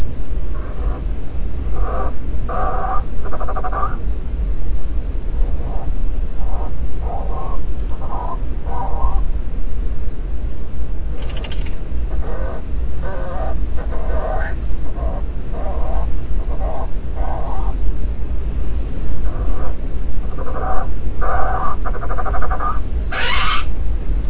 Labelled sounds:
Fulmar Prion (Pachyptila crassirostris)
- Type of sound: call
- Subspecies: pyramidalis
- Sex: female, male
- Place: The Forty Fours, Chatham Islands, New Zealand
- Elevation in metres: 20
- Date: 2016-12-07 02:00
- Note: Pair duetting under boulders at night